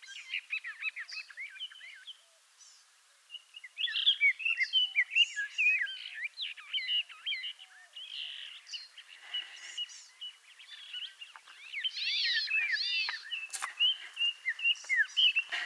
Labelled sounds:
Grey Thrasher (Toxostoma cinereum)